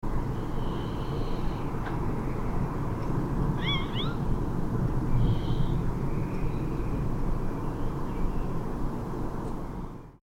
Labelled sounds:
Northern Lapwing (Vanellus vanellus)
- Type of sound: nocturnal flight call
- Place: Helsinki, Helsinki, Uusimaa, Finland
- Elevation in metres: 40
- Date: 2021-03-28 02:26